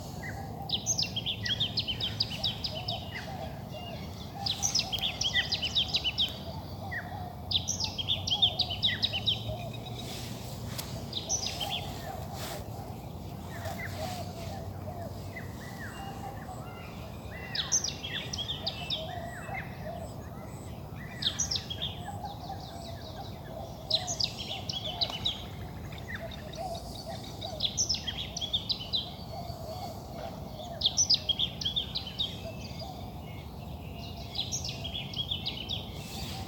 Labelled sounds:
Lemon-bellied Flyrobin (Microeca flavigaster)
- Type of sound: song
- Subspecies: flavigaster
- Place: Charles Darwin University, Darwin Municipality, Northern Territory, Australia
- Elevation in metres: 10
- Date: 2022-03-21 18:31